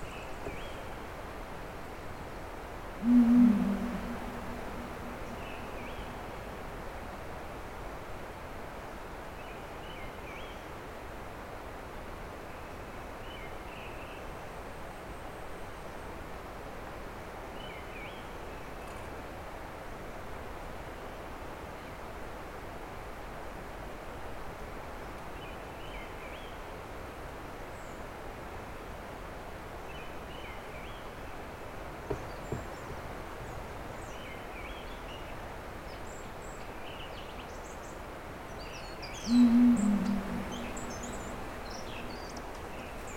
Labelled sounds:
Blakiston's Fish Owl (Bubo blakistoni)
- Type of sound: call